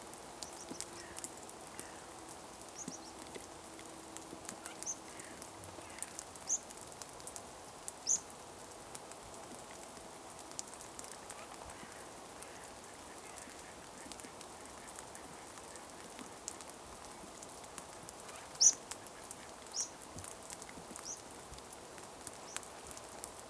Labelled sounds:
Water Pipit (Anthus spinoletta)
- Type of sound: call
- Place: Suedsee, Laupheim, Biberach, Tübingen, Baden-Württemberg, Germany
- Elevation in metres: 500
- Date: 2024-01-17 10:13